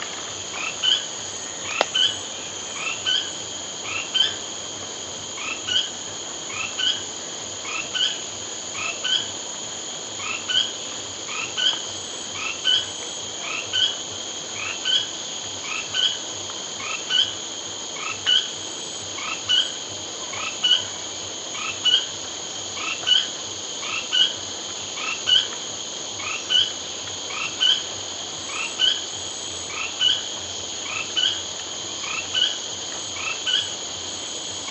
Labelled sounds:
Chestnut-throated Spinetail (Synallaxis cherriei)
- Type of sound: song
- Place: Archidona, Napo, Ecuador
- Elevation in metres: 600
- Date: 2013-04-21 12:00
- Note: The bird was sitting in a big dense bush in secondary forest. Didn't come any closer despite playback. About 7-8 m from the mic